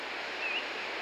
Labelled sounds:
Common Ringed Plover (Charadrius hiaticula)
- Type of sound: nocturnal flight call
- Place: Île-de-Sein, Finistère, Bretagne, France
- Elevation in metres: 0
- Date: 2019-10-06 01:00